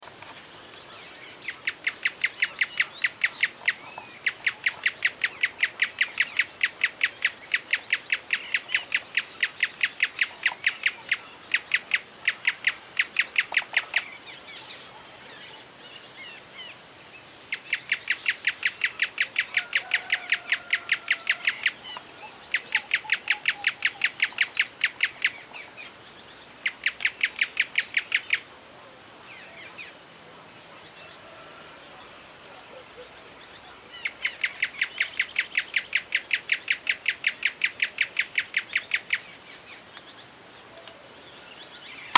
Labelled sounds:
Serra Antwren (Formicivora serrana)
- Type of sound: song
- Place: Viçosa, Minas Gerais, Brazil
- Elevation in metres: 800
- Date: 2012-07-28 07:30